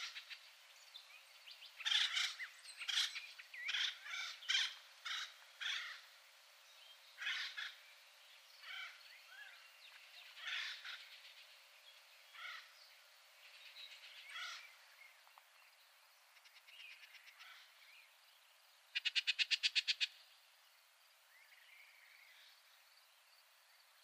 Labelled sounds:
Bullock's Oriole (Icterus bullockii)
- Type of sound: dawn song